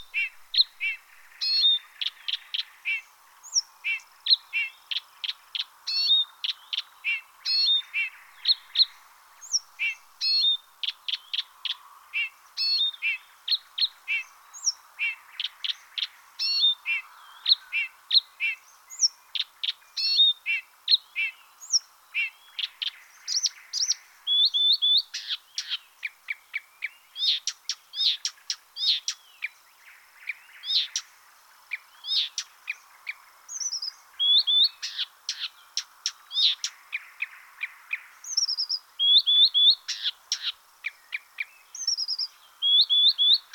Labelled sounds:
Blyth's Reed Warbler (Acrocephalus dumetorum)